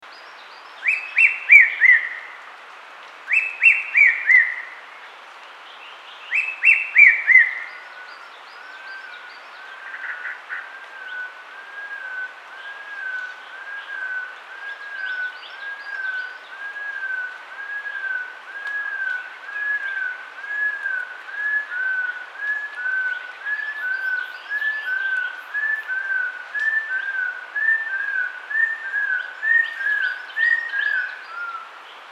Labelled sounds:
Barred Long-tailed Cuckoo (Cercococcyx montanus)
- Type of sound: song
- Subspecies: patulus
- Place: Sikuni Camp area, Udzungwa Mts, Iringa Region, Tanzania
- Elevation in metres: 820
- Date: 2017-10-08 16:56